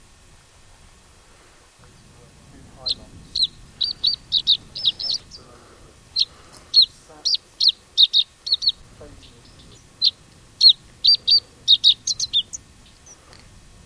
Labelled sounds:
Tibetan Bunting (Emberiza koslowi)
- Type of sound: song
- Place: Kanda Shan Pass, Qinghai, China
- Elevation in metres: 4300
- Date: 2014-07-07 07:30